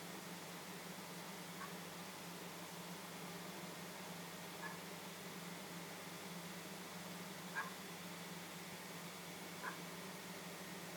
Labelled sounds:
Brant Goose (Branta bernicla)
- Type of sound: nocturnal flight call
- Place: Malmö, Malmö Municipality, Skåne län, Sweden
- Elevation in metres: 10
- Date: 2022-10-13 02:15
- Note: Four calls from larger waterfowl, I guess. Edit: Confirmed as Branta Bernicla